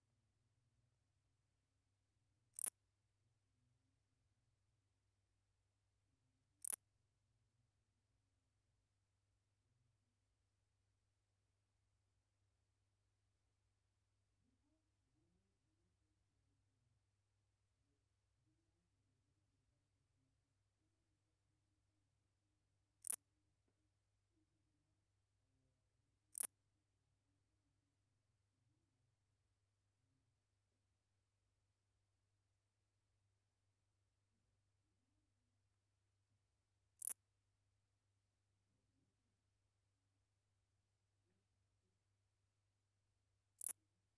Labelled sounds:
Corsican Saddle Bush-cricket (Corsteropleurus chopardi)
- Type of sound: calling song